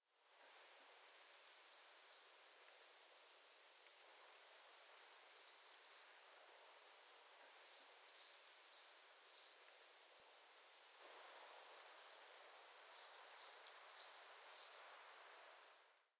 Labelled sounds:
Slaty-backed Thornbill (Acanthiza robustirostris)
- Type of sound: call
- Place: Mount Gibson Sanctuary, Western Australia, Australia
- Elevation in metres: 340
- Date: 2017-08-02 08:30